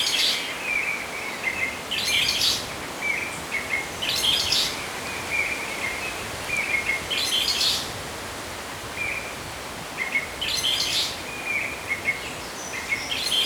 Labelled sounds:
Reunion Bulbul (Hypsipetes borbonicus)
- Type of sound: call